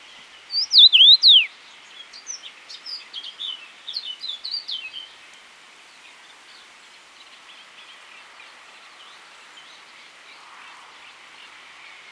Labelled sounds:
Common Rosefinch (Carpodacus erythrinus)
- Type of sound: song